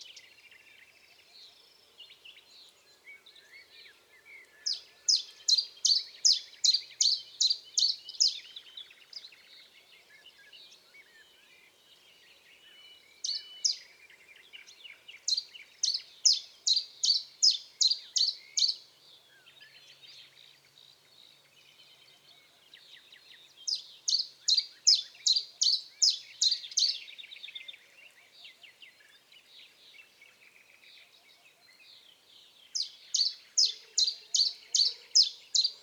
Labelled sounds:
Common Chiffchaff (Phylloscopus collybita)
- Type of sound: song